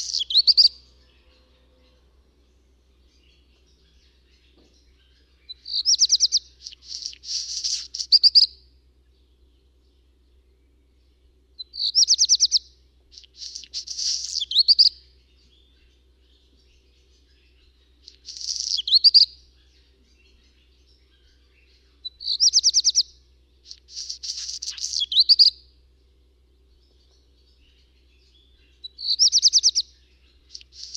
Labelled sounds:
Black Redstart (Phoenicurus ochruros)
- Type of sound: song